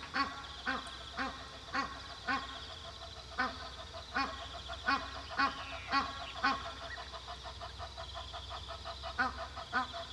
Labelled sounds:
Egyptian Goose (Alopochen aegyptiaca)
- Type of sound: call